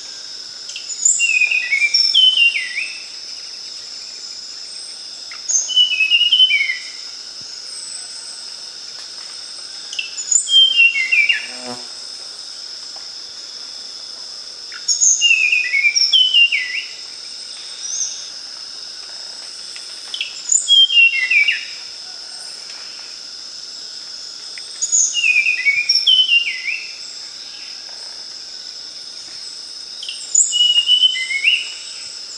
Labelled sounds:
Sulawesi Blue Flycatcher (Cyornis omissus)
- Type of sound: song